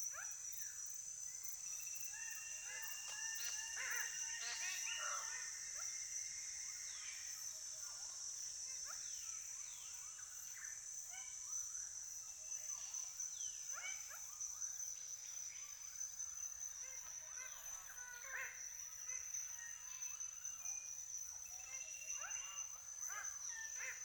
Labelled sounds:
Red Bird-of-paradise (Paradisaea rubra)
- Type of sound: song